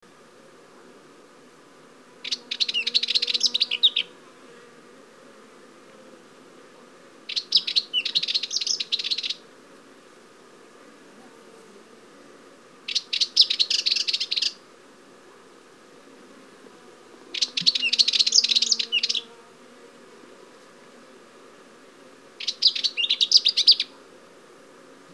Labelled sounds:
Rüppell's Warbler (Curruca ruppeli)
- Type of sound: song
- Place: Manavgat, Antalya Province, Turkey
- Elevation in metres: 500
- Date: 2000-05-02 07:00